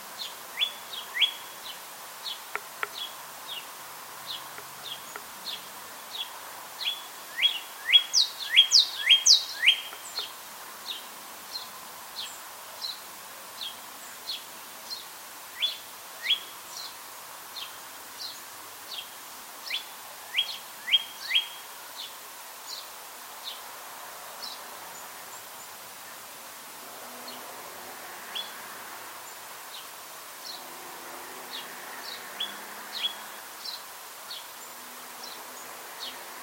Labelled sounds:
Northern Cardinal (Cardinalis cardinalis)
- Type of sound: song